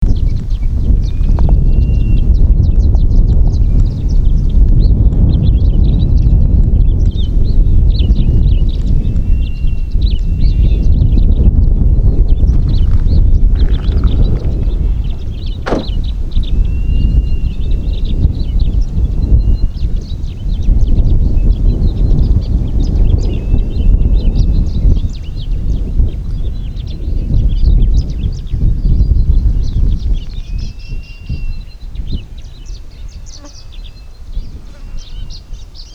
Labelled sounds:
Melodious Lark (Mirafra cheniana)
- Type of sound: call, flight call, mimicry/imitation
- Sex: male, uncertain
- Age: adult
- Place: Tierpoort rd, near Tierpoort, Free State, South Africa
- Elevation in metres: 1300
- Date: 2021-01-13 10:30